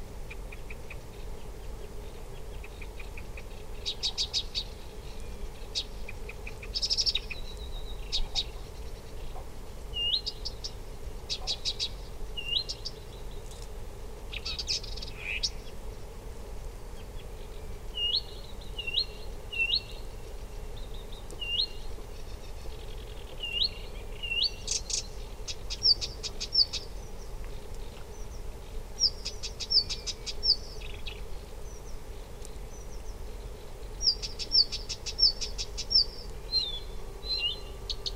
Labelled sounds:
Blyth's Reed Warbler (Acrocephalus dumetorum)